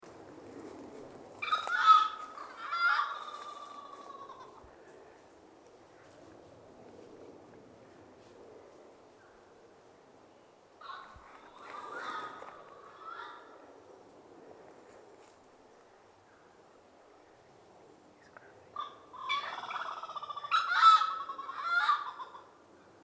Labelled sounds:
Orange-footed Scrubfowl (Megapodius reinwardt)
- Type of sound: call, song
- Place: Machans Beach, Queensland, Australia
- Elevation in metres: 0
- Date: 2015-07-16 17:30
- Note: Two couples, one seen